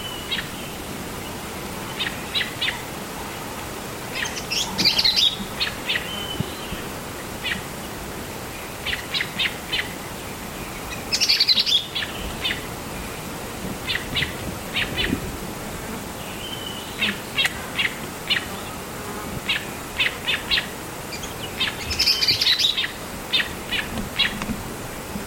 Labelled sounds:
Grey-backed Camaroptera (Camaroptera brevicaudata)
- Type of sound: call
- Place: Kruger National Park, Lowveld, Limpopo, South Africa
- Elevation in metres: 280
- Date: 2015-12-17 09:00
- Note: Bird calling throughout the clip with the African Paradise Flycatcher calling 3 times in the clip